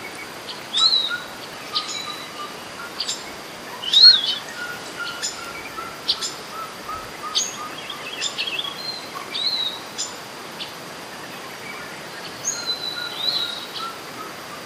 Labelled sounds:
Piratic Flycatcher (Legatus leucophaius)
- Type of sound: song
- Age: adult
- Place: Britânia, Goiás, Brazil
- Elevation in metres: 280
- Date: 2019-10-05 8:42